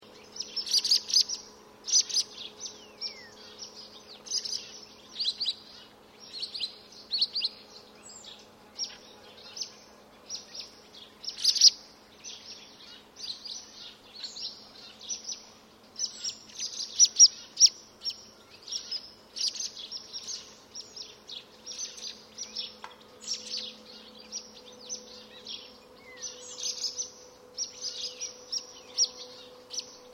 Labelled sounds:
Barn Swallow (Hirundo rustica)
- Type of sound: flight call
- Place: Embassament d'Utxesa-Secà, Segrià, Catalunya, Spain
- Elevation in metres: 150
- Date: 2018-07-31 09:00
- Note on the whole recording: Adults and juveniles in a group flying over the water